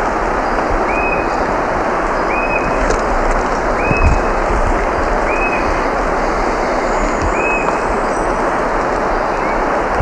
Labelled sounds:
Coppery-chested Jacamar (Galbula pastazae)
- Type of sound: song